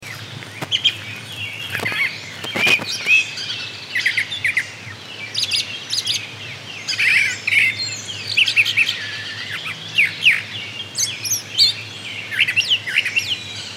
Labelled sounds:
Brown Thrasher (Toxostoma rufum)
- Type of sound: song
- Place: Cheyenne Bottoms Campsite, Barton County, Kansas, United States
- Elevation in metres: 550
- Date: 2017-05-11 06:35